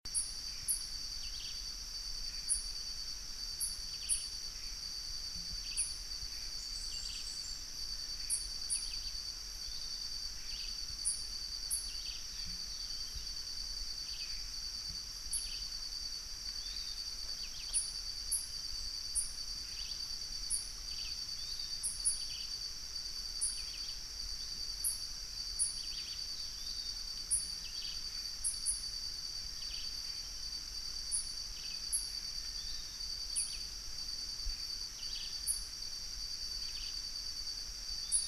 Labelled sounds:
Uniform Finch (Haplospiza unicolor)
- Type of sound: call
- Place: Salseiro, Vidal Ramos, Santa Catarina, Brazil
- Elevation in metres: 440
- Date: 2010-01-15